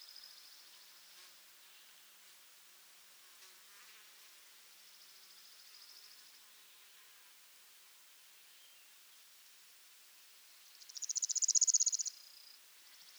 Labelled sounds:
Palm Warbler (Setophaga palmarum)
- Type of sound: song